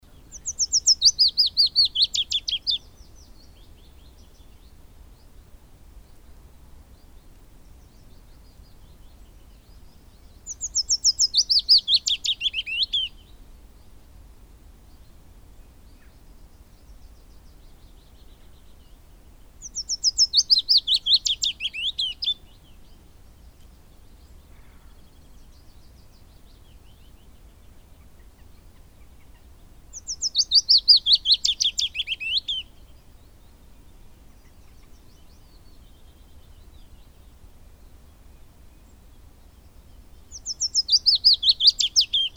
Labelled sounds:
Willow Warbler (Phylloscopus trochilus)
- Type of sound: song
- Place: Kijfhoek, Meijendel, Zuid-Holland, Netherlands
- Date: 2009-04-11 09:50